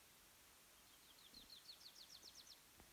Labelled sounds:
Grace's Warbler (Setophaga graciae)
- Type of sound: dawn song
- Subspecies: graciae
- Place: Moab, Grand County, Utah, United States
- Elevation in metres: 2400
- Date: 2018-04-27 09:30